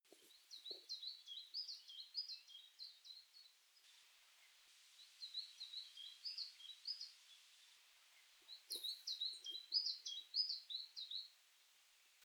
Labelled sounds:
Common Chiffchaff (Phylloscopus collybita)
- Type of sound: song
- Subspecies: tristis
- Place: Kungsbacka Municipality, Hallands län, Sweden
- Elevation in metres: 30
- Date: 2020-06-04 07:00